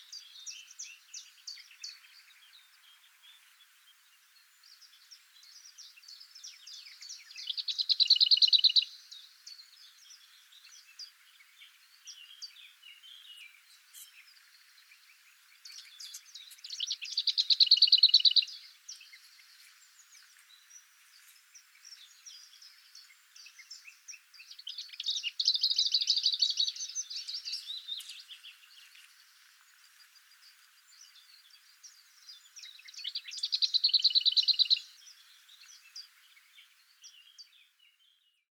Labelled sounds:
Lesser Whitethroat (Curruca curruca)
- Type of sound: song